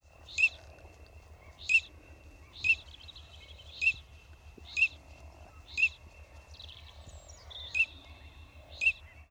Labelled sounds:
Eurasian Teal (Anas crecca)
- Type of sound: call
- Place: Holmögadd, Västerbottens län, Sweden
- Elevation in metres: 0
- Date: 2019-05-18 21:30